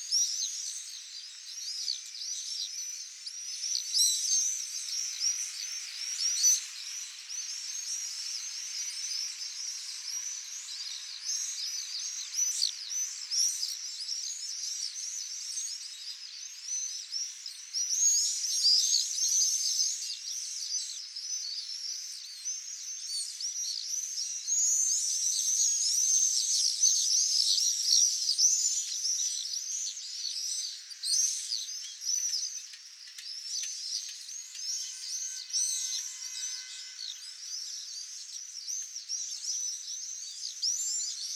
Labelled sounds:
Common Swift (Apus apus)
- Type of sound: call